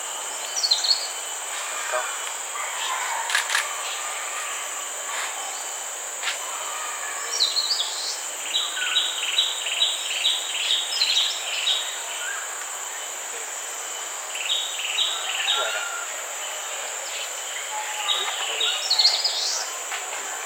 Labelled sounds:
Eastern Crowned Warbler (Phylloscopus coronatus)
- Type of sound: song, subsong
- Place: Hindhede Park, Singapore
- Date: 2020-01-26 15:06
- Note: The subsong got me excited but it turned out to just be an Eastern Crowned Warbler